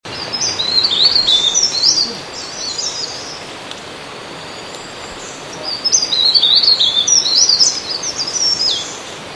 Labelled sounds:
Mountain Leaf Warbler (Phylloscopus trivirgatus)
- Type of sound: song
- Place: Gede Pangrango National Park, West Java Province, Java, Indonesia
- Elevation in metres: 1700
- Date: 2015-03-21 09:00
- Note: Probably same bird as in XC227733